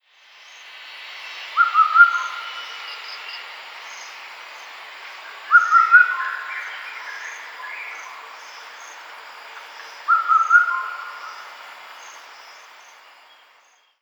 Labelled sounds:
Indian Cuckoo (Cuculus micropterus)
- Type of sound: song
- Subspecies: micropterus
- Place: Wat Pa Doi Pha Kham, Wiang Kaen District, Chiang Rai, Thailand
- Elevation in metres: 460
- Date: 2023-04-27 18:47